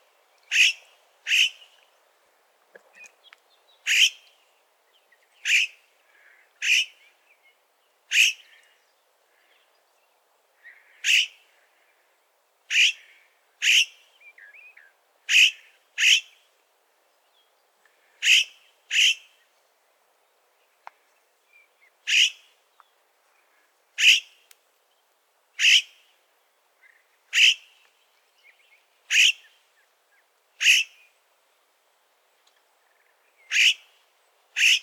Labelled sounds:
Florida Scrub Jay (Aphelocoma coerulescens)
- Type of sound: call
- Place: Wabasso Scrub Conservation Area, Indian River County, Florida, United States
- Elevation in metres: 10
- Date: 2017-03-11 10:30
- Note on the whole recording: Bird perched on a low bush in typical Florida scrub